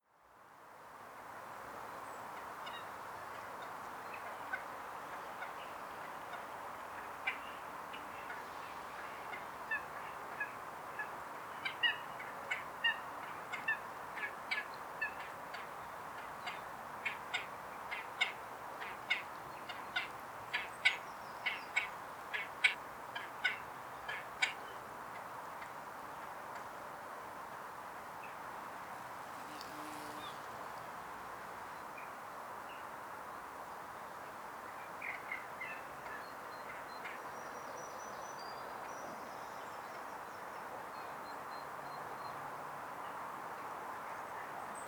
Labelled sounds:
Great Crested Grebe (Podiceps cristatus)
- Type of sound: call
- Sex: male
- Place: Coombe Abbey Country park, Coventry, West Midlands, England, United Kingdom
- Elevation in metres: 80
- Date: 2021-03-24 14:01